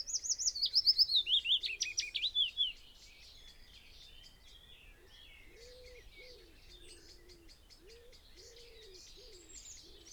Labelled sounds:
Willow Warbler (Phylloscopus trochilus)
- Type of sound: song